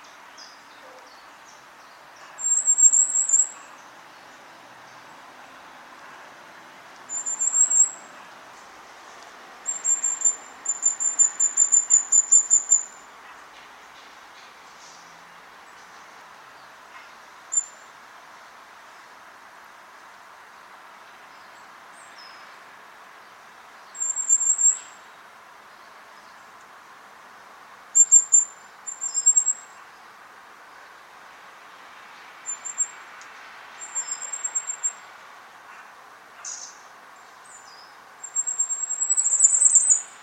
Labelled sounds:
Common Firecrest (Regulus ignicapilla)